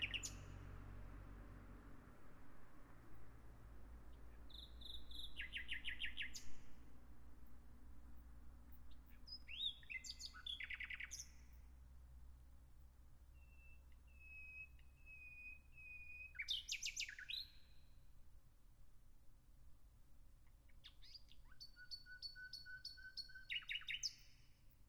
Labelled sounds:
Common Nightingale (Luscinia megarhynchos)
- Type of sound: song